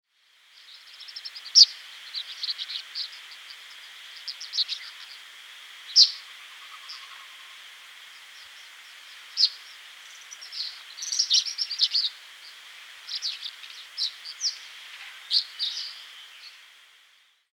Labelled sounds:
Nepal House Martin (Delichon nipalense)
- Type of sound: call
- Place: Namling, Bhutan
- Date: 2005-04-21